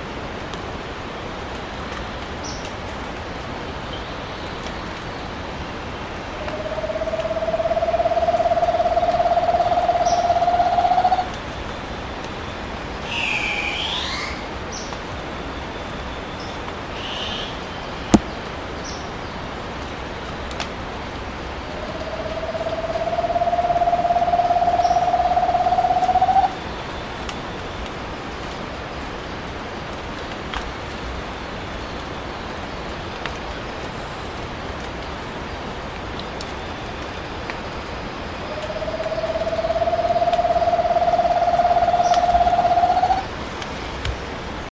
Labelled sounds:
Giant Antpitta (Grallaria gigantea)
- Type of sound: song